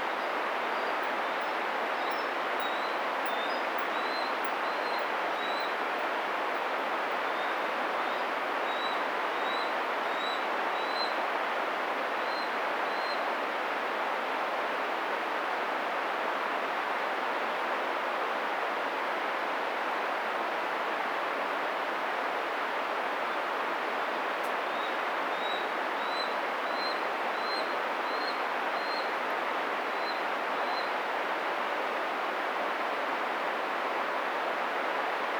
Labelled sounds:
Harris's Hawk (Parabuteo unicinctus)